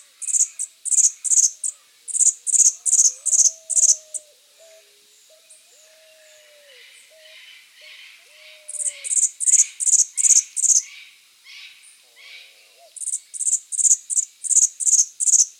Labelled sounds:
Glittering-throated Emerald (Chionomesa fimbriata)
- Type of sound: dawn song